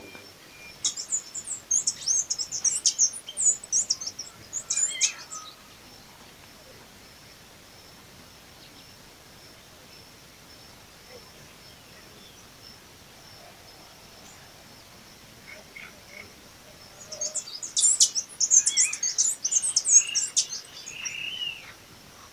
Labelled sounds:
Swallow Tanager (Tersina viridis)
- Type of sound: song
- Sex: male
- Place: Parque Natural Regional Laguna Lomalinda, Puerto Lleras, Meta, Colombia
- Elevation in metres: 240
- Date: 2016-10-22 17:00
- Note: Continuation of record XC344001/ Continuación del registro XC344001